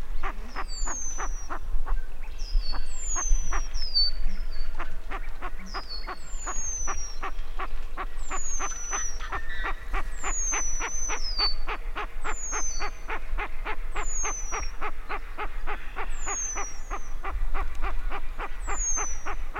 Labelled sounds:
Red-winged Blackbird (Agelaius phoeniceus)
- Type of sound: call